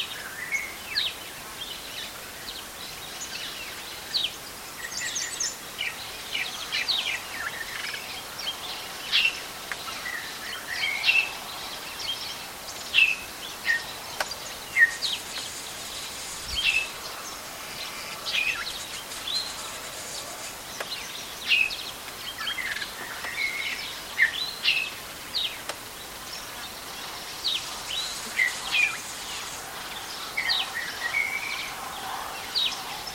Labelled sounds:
Lesser Swamp Warbler (Acrocephalus gracilirostris)
- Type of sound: song